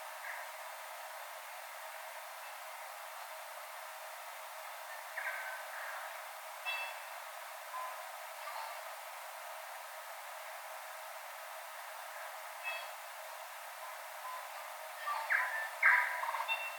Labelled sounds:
New Zealand Bellbird (Anthornis melanura)
- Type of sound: song